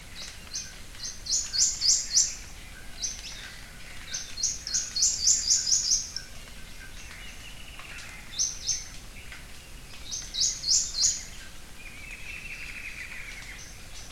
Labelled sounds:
Plain Xenops (Xenops minutus)
- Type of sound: song
- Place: Itanhaém, Sao Paulo, Brazil
- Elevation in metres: 0
- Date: 2004-08-12 09:30
- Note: ID certainty 100%. (Archiv. tape 335 side B track 23 seq. C)